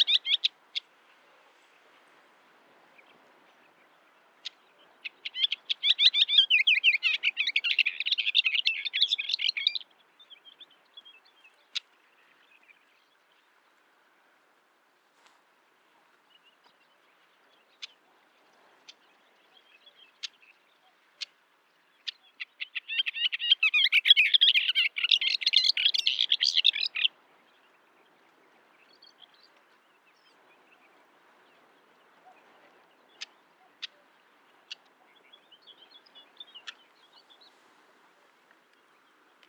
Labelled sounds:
Booted Warbler (Iduna caligata)